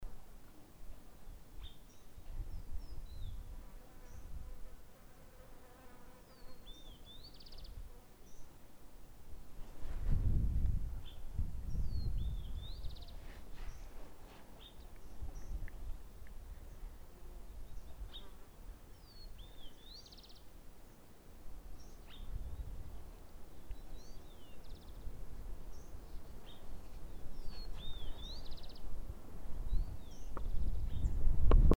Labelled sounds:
Ornate Tinamou (Nothoprocta ornata)
- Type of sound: Song
- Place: Lagunillas, Ruta 7, Jujuy, Argentina
- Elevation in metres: 3500
- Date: 2012-02-13